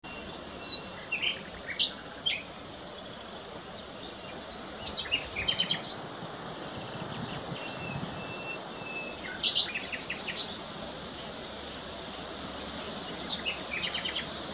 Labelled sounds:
Common Nightingale (Luscinia megarhynchos)
- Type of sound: song
- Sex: male
- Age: adult
- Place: Pokrovka, Ochakivs'kyi district, Mykolaiv Oblast, Ukraine
- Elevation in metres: 0
- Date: 2019-06-10 10:00